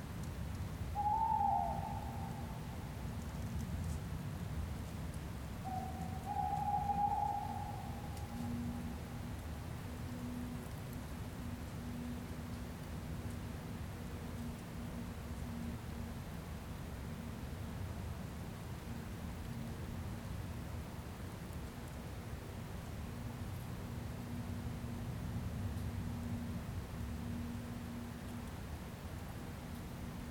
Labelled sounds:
Tawny Owl (Strix aluco)
- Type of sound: song